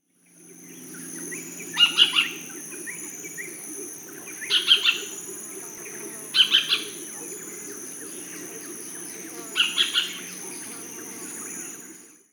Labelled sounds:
Kikau (Foulehaio procerior)
- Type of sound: call
- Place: Waimaro, Naitasiri, Central Division, Fiji
- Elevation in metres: 80
- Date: 2017-04-30 17:00